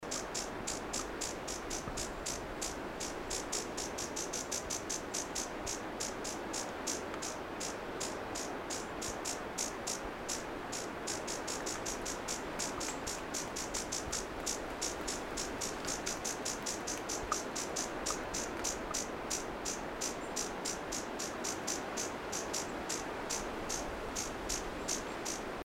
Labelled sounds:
Purple-throated Mountaingem (Lampornis calolaemus)
- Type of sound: call
- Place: Cerro Colorado, Comarca Ngobe-Bugle (formerly Chiriqui province), Panama
- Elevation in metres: 1650
- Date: 2012-01-23
- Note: Much wind noise